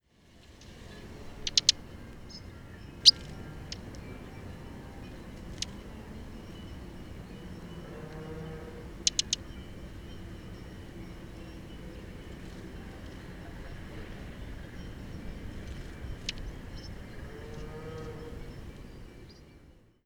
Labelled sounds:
European Pied Flycatcher (Ficedula hypoleuca)
- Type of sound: alarm call, call
- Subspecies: hypoleuca
- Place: Ellegghöhe, Bayern, Germany
- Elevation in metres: 1100
- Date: 2015-09-07 08:31
- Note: Rattling calls of an alarmed bird. You can hear another Pied Flycatcher in the background